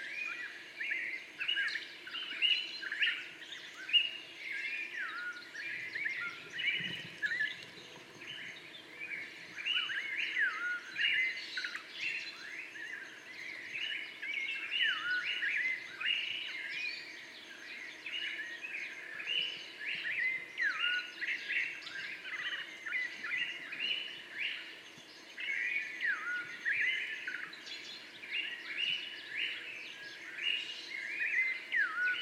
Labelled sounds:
Rufous-backed Thrush (Turdus rufopalliatus)
- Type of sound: song